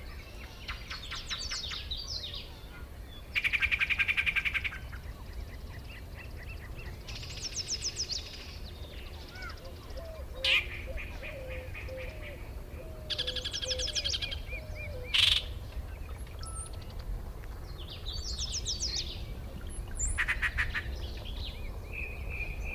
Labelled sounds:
Yellow-breasted Chat (Icteria virens)
- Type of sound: call